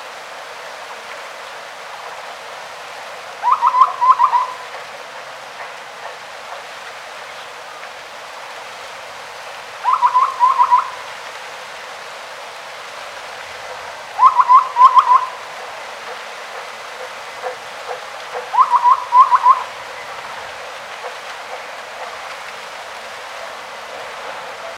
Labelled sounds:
Taiwan Scimitar Babbler (Pomatorhinus musicus)
- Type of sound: song